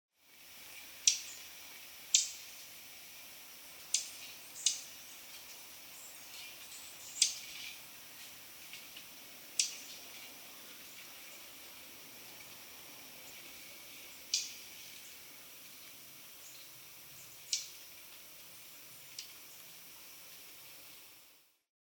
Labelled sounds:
Black-throated Blue Warbler (Setophaga caerulescens)
- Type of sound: call
- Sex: male
- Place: West Lake, Everglades National Park, Florida, United States
- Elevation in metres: 0
- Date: 2014-02-07 11:33